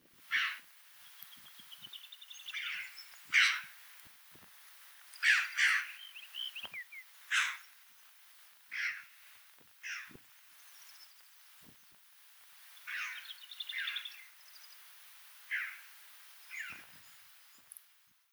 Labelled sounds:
Red-billed Chough (Pyrrhocorax pyrrhocorax)
- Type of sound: call
- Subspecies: barbarus
- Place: Route d'Oukaimeden, Al Haouz, Morocco
- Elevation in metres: 1700
- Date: 2017-05-12 08:00
- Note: 2-3 birds calling while flying down the valley